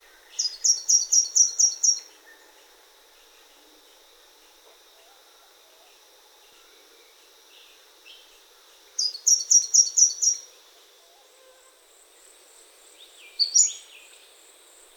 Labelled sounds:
Mistletoebird (Dicaeum hirundinaceum)
- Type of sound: call, song
- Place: Landsborough, Sunshine Coast Regional, Queensland, Australia
- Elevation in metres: 30
- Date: 2015-11-19 11:00